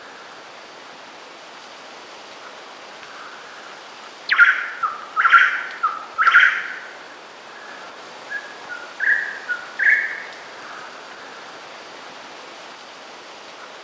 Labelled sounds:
Crimson-headed Partridge (Haematortyx sanguiniceps)
- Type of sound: duet
- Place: Sabah; Kinabalu National Park, Liwagu River trail, Malaysia
- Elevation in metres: 1700
- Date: 1982-11-04 09:15